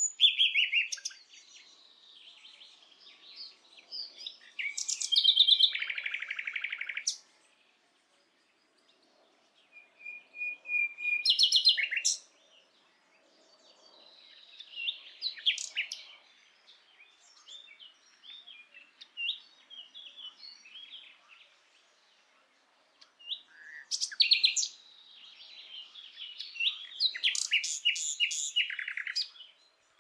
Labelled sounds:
Common Nightingale (Luscinia megarhynchos)
- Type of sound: song